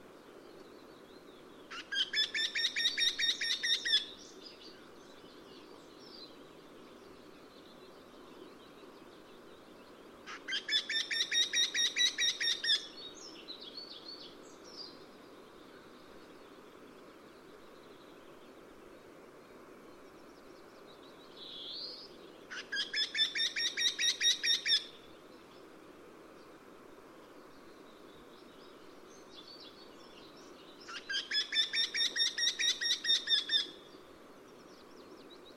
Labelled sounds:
Eurasian Wryneck (Jynx torquilla)
- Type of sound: song
- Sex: male
- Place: Andøy, Nordland, Norway
- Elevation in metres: 20
- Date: 2010-05-28 07:00